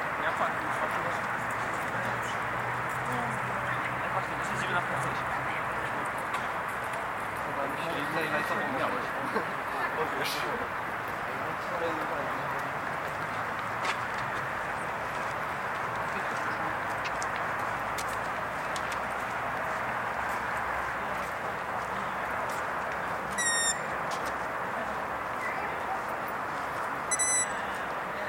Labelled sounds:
Long-eared Owl (Asio otus)
- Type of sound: call